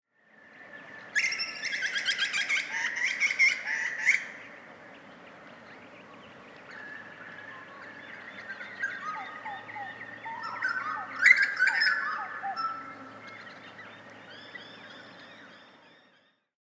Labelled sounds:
Grey Butcherbird (Cracticus torquatus)
- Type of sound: call, song
- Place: Bimbi, New South Wales, Australia
- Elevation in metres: 480
- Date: 2021-10-09 10:00